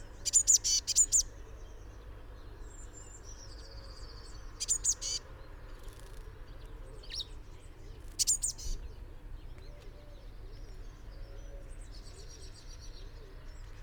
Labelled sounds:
Eurasian Blue Tit (Cyanistes caeruleus)
- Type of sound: call